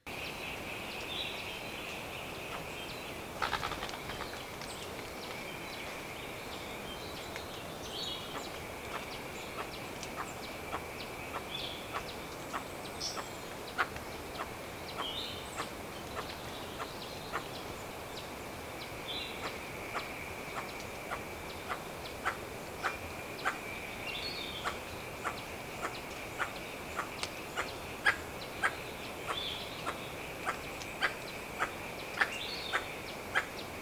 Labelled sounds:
White-throated Toucanet (Aulacorhynchus albivitta)
- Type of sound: call, song
- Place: Colombia Sisavita, Carrizal, Cucutilla, Norte de Santander, Colombia
- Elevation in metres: 2150
- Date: 2002-03-31